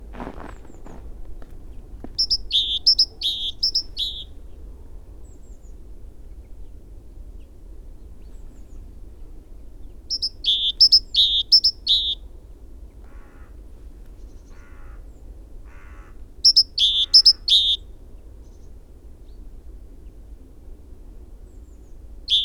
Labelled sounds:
Great Tit (Parus major)
- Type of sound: song
- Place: Ryedale (near West Lutton), North Yorkshire, England, United Kingdom
- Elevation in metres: 100
- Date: 2015-01-30 07:49